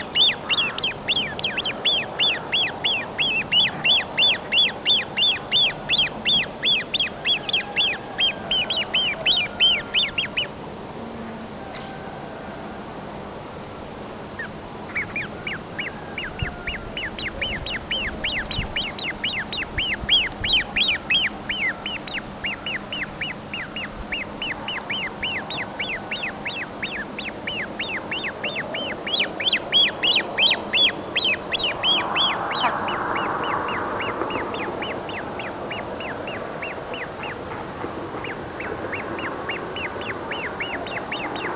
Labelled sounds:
Great Crested Grebe (Podiceps cristatus)
- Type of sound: call